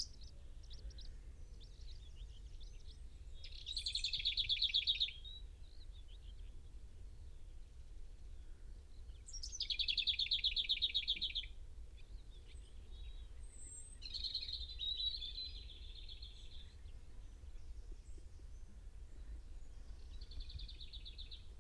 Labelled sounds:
Lesser Whitethroat (Curruca curruca)
- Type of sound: song